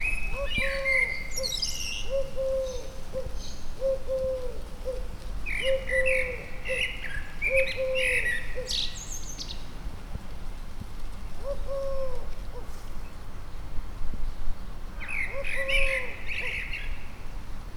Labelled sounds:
Common Blackbird (Turdus merula)
- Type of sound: song
- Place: Santa Maria, Mato Santo Espírito(near Tavira), Tavira, Faro, Portugal
- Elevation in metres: 30
- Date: 2019-01-29 14:45
- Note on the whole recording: Recorded with Zoom H1n - Built in microphones